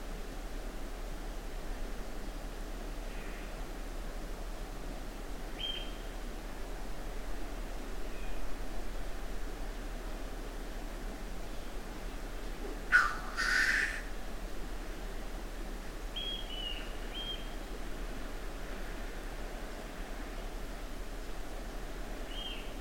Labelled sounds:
Black Grouse (Lyrurus tetrix)